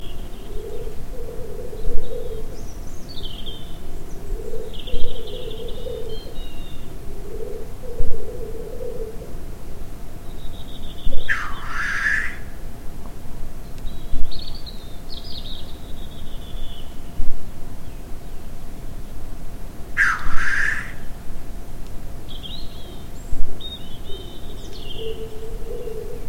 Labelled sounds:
Black Grouse (Lyrurus tetrix)
- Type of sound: display
- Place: Hansmyra, Norway
- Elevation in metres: 40
- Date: 2010-05-06 23:45
- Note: ZoomH4 handheld